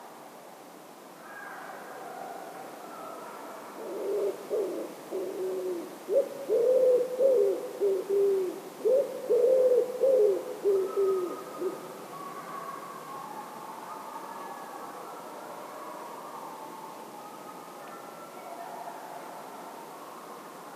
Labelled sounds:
Common Wood Pigeon (Columba palumbus)
- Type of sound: song
- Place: Stadtwald Augsburg, WEST OF LANGES GERÄUMT, Germany
- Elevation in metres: 500
- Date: 2015-08-14 11:30
- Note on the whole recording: im mixed forest -- sound was tarpped